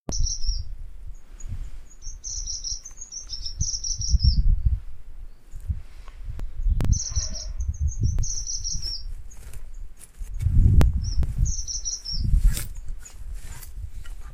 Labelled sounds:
Grey Crested Tit (Lophophanes dichrous)
- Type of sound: call
- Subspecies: wellsi
- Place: Baxi Forest, Sichuan Sheng, China
- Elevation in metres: 3000
- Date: 2014-06-11 11:30